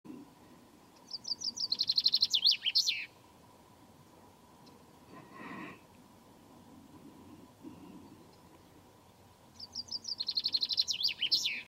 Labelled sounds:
Common Chaffinch (Fringilla coelebs)
- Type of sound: song
- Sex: male
- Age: adult
- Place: North Athens Regional Unit, Attica, Decentralized Administration of Attica, Greece
- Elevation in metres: 700
- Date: 2023-04-20 07:00